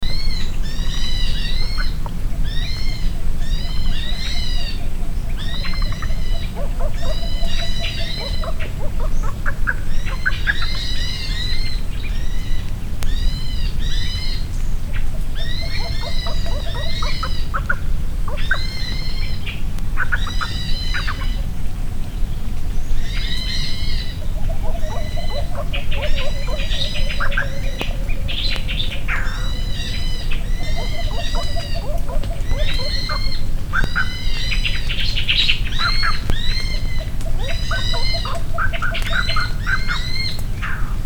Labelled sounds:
Malagasy Coucal (Centropus toulou)
- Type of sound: call
- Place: Amoronjia-Orangéa, Diana, Antsiranana Province, Madagascar
- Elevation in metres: 80
- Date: 2021-02-27 16:38
- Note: Weird coucal vocalizations, some almost reminiscent of Slender-billed Flufftail!